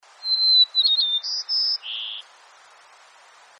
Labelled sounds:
White-crowned Sparrow (Zonotrichia leucophrys)
- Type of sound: song
- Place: Cabin Peak, Alaska, United States
- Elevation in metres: 998
- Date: 2013-07-17 13:01